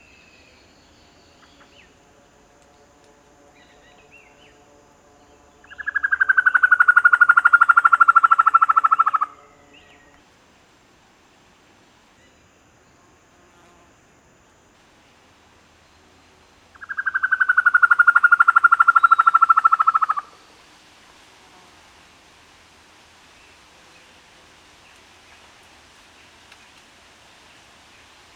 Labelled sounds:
Masked Antpitta (Hylopezus auricularis)
- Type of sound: song